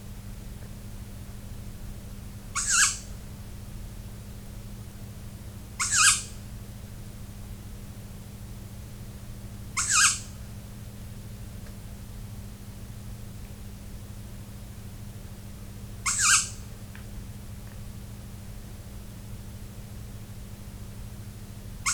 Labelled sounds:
Tawny Owl (Strix aluco)
- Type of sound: begging call